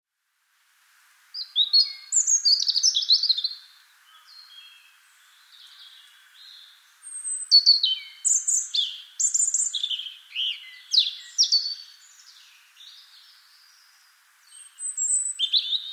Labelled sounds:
European Robin (Erithacus rubecula)
- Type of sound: song
- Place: Netherlands Oosterbeek Z, Wassenaar, ZH, Netherlands
- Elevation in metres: 1
- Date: 2013-05-02 21:40